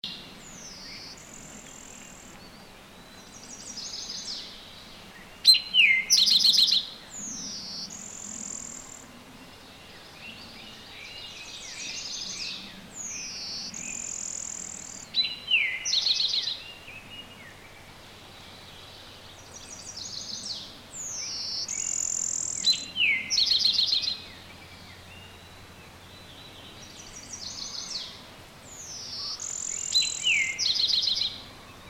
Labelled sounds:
Eastern Towhee (Pipilo erythrophthalmus)
- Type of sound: song
- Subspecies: erythrophthalmus
- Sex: male
- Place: Trail Wood Sanctuary, Hampton, Windham County, Connecticut, United States
- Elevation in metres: 150
- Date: 2017-05-20 11:00
- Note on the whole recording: Many of this species along the trails this morning, very vocal